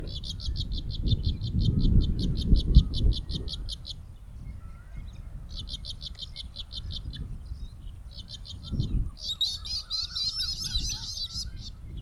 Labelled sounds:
Bronze-winged Jacana (Metopidius indicus)
- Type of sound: alarm call, call
- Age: adult
- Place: eBird hotspot: Bang Khaem Fish Ponds, Nakhon Pathom, Thailand
- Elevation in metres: 0
- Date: 2022-01-14 17:30